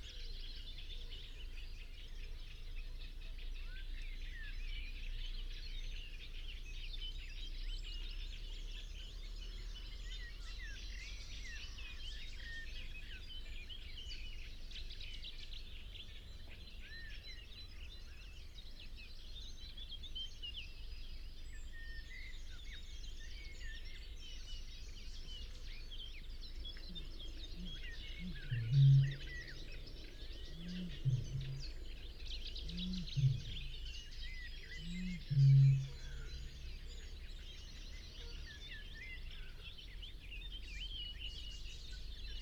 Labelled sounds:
Eurasian Bittern (Botaurus stellaris)
- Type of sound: song